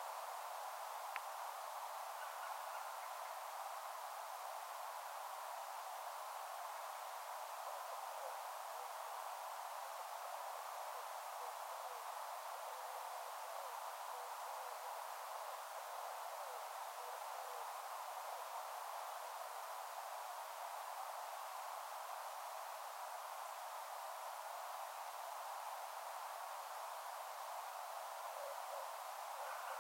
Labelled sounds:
European Green Woodpecker (Picus viridis)